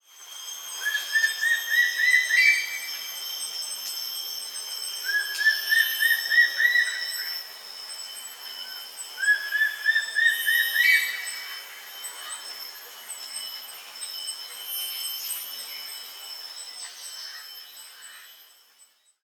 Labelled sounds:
Changeable Hawk-Eagle (Nisaetus cirrhatus)
- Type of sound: song
- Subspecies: limnaeetus
- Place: Tanjung Tuan (Cape Richado), Negri Sembilan, Malaysia
- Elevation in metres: 50
- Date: 2024-03-10 09:00